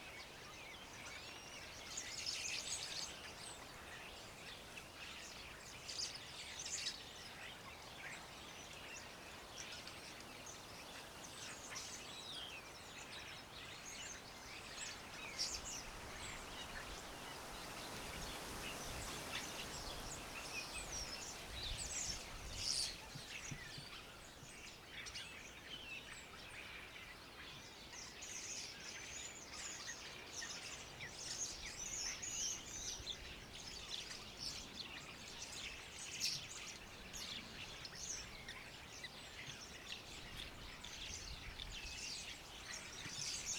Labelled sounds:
Common Starling (Sturnus vulgaris)
- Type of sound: call